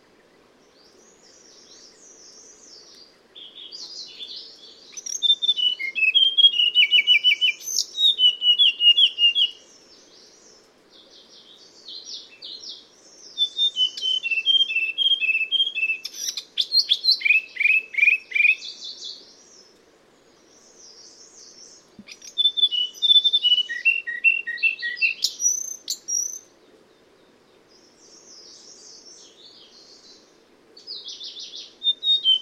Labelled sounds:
Chinese Blue Flycatcher (Cyornis glaucicomans)
- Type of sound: song